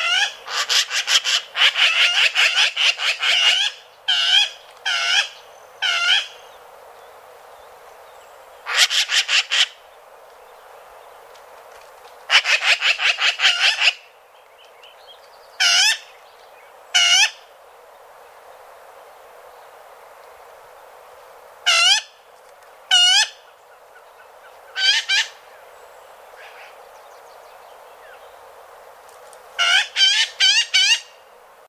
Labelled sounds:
Black-billed Magpie (Pica hudsonia)